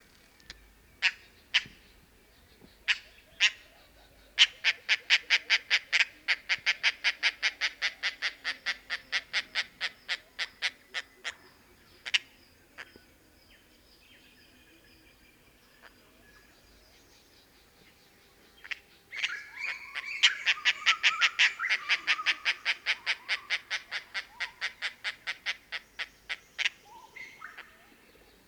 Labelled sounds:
Oriental Dollarbird (Eurystomus orientalis)
- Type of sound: call
- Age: adult
- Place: Boompa, Fraser Coast Regional, Queensland, Australia
- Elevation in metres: 180
- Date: 2007-10-26 06:30
- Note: perched on tree top